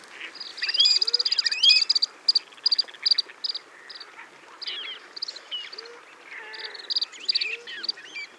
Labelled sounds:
Temminck's Stint (Calidris temminckii)
- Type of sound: flight call
- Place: Zavkhan, Uvs, Mongolia
- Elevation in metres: 1100
- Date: 2022-09-05 18:30